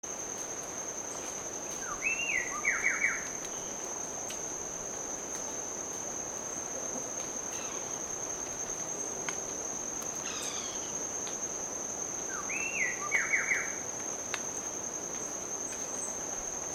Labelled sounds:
Black-throated Wren (Pheugopedius atrogularis)
- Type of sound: song
- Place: La Fortuna, San Carlos, Provincia de Alajuela, Costa Rica
- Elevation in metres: 700
- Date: 2017-01-13 13:00